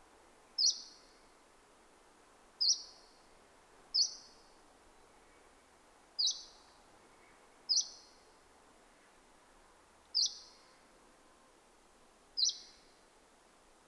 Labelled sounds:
Canary Islands Chiffchaff (Phylloscopus canariensis)
- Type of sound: call